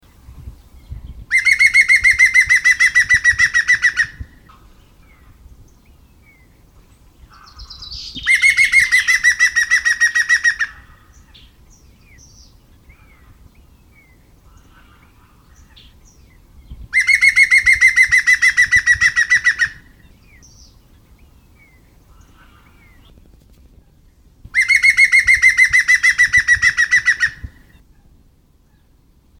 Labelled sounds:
European Green Woodpecker (Picus viridis)
- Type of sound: call
- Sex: male
- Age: adult
- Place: Vogelkijkscherm Zoekerveld (near Saasveld), Dinkelland, Overijssel, Netherlands
- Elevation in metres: 20
- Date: 2021-03-20 10:00